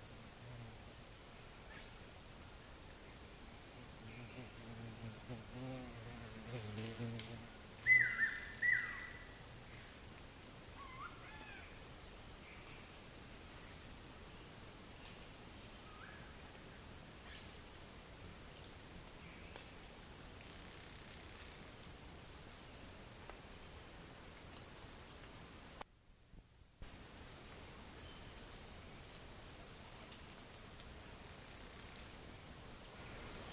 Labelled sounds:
Golden-crowned Spadebill (Platyrinchus coronatus)